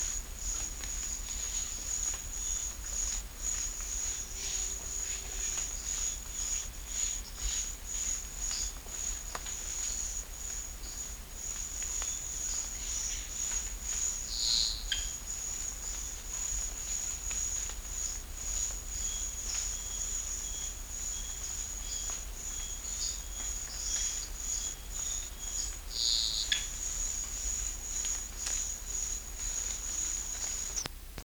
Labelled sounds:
White-crowned Manakin (Pseudopipra pipra)
- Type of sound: call